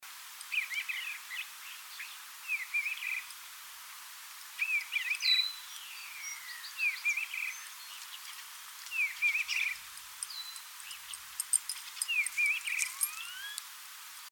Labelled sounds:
Eastern Bluebird (Sialia sialis)
- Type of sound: song
- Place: Bear Creek, Oakland County, Michigan, United States
- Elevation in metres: 300
- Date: 2016-04-14 10:30